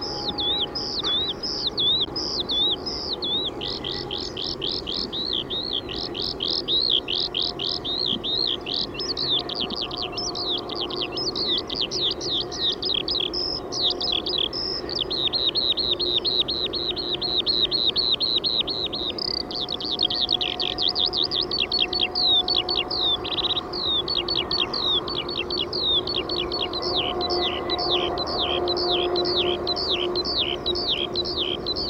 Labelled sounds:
Eurasian Skylark (Alauda arvensis)
- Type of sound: song